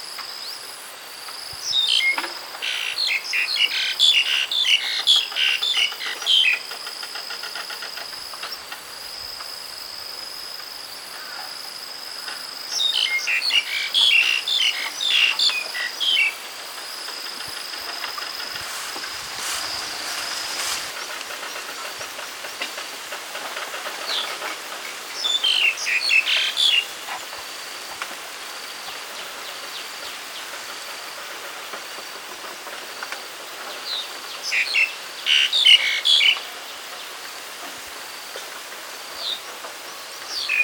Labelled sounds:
Black-collared Starling (Gracupica nigricollis)
- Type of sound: song